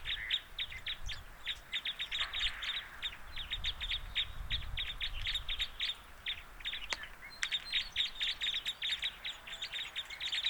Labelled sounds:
Red Crossbill (Loxia curvirostra)